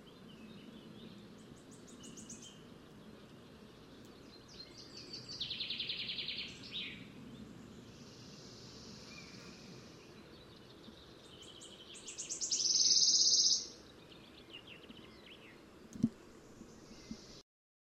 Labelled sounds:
Wood Warbler (Phylloscopus sibilatrix)
- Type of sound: song